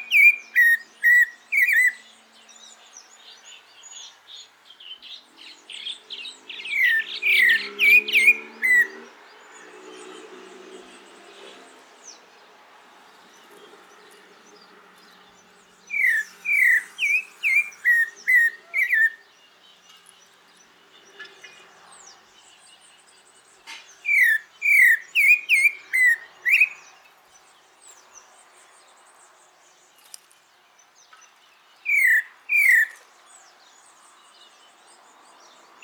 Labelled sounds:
Pale-breasted Thrush (Turdus leucomelas)
- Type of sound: song